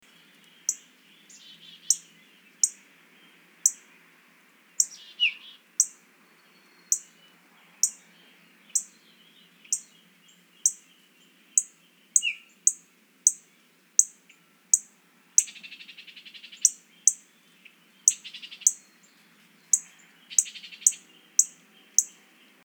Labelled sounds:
Northern Cardinal (Cardinalis cardinalis)
- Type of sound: call
- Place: Jon J Duerr Forest Preserve, Kane County, Illinois, United States
- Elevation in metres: 220
- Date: 2018-05-18 06:53